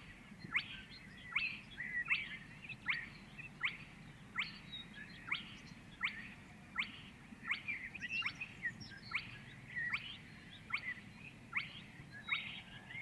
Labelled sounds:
Spotted Crake (Porzana porzana)
- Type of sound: song